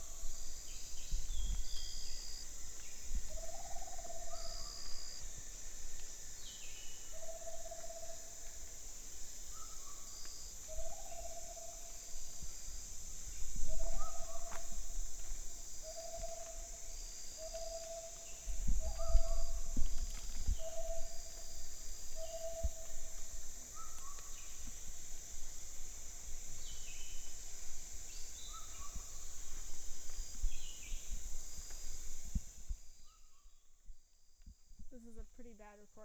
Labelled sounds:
Sunda Scimitar Babbler (Pomatorhinus bornensis)
- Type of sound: call